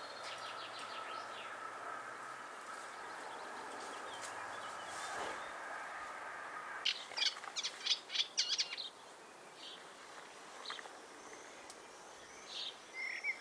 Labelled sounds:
Eurasian Reed Warbler (Acrocephalus scirpaceus)
- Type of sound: song